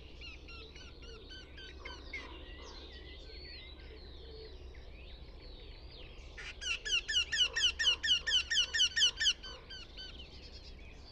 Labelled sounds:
Eurasian Wryneck (Jynx torquilla)
- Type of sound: song